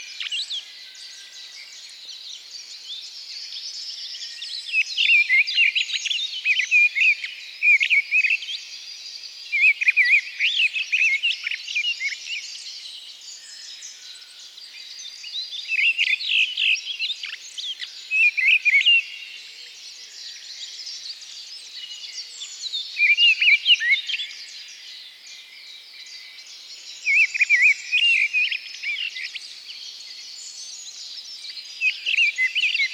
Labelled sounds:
Mistle Thrush (Turdus viscivorus)
- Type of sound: song